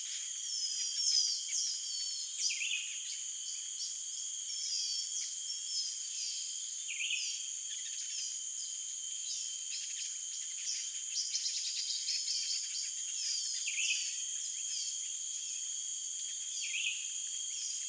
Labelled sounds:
Green Iora (Aegithina viridissima)
- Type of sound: song
- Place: Panti Bird Sanctuary, Johor, Malaysia
- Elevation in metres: 10
- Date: 2023-09-03 09:12